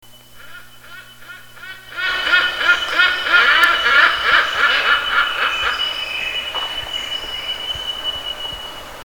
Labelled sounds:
Black-and-white-casqued Hornbill (Bycanistes subcylindricus)
- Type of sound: call
- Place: Kenya Kakamega Forest, Kenya
- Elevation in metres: 1570
- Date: 2000-07-16